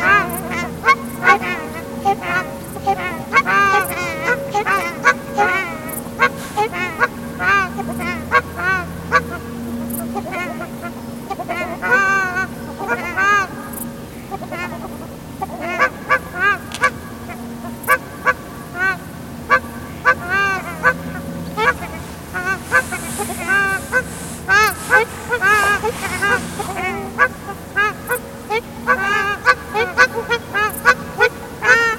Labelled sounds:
Ruddy Shelduck (Tadorna ferruginea)